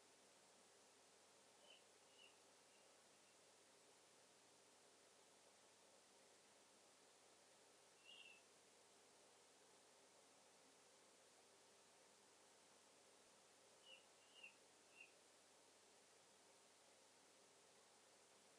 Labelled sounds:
Water Rail (Rallus aquaticus)
- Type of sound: nocturnal flight call
- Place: Nijmegen, Nijmegen, Gelderland, Netherlands
- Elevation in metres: 30
- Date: 2020-06-17 03:16